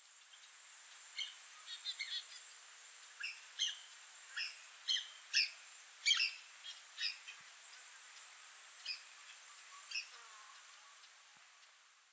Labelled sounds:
Piapiac (Ptilostomus afer)
- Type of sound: call
- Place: Ségou (fields), Dindefelo, Kédougou, Senegal
- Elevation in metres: 260
- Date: 2018-02-27 19:00
- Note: A few birds calling at dusk, from a palm tree